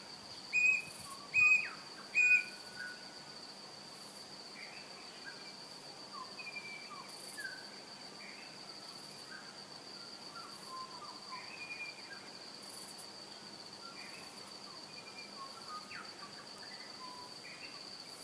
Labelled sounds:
Brush Cuckoo (Cacomantis variolosus)
- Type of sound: call